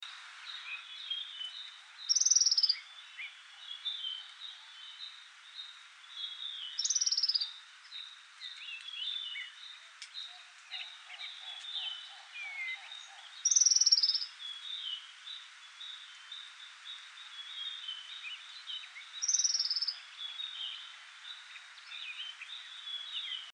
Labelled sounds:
Yellow-throated Woodland Warbler (Phylloscopus ruficapilla)
- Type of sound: call
- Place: Chisongeli forest, Mulanje, Southern Region, Malawi
- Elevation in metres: 1700
- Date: 2020-11-24 07:52
- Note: Recording with FFT filter and Adapative noise reduction